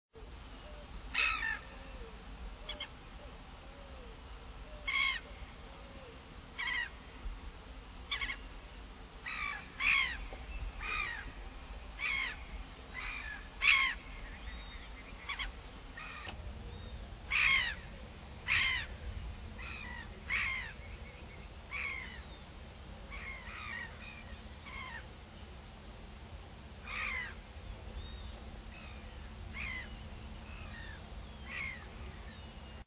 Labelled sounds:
Brown-hooded Gull (Chroicocephalus maculipennis)
- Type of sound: call
- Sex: female, male
- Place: Estancia La Candelaria, Lobos, Buenos Aires, Argentina
- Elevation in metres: 30
- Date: 1978-09-26 15:00
- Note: Calls of a gull flock flying over a marsh. The species nested in La Candelaria in 1978, starting in August